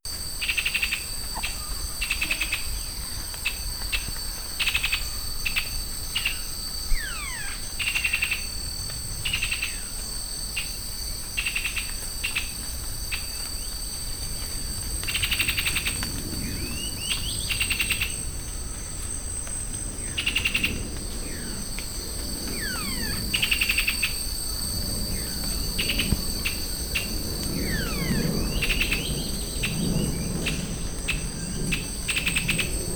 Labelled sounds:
Fasciated Antshrike (Cymbilaimus lineatus)
- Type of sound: call
- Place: Pipeline Road, Soberania National Park, Panama
- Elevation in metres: 70
- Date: 2017-05-06 08:47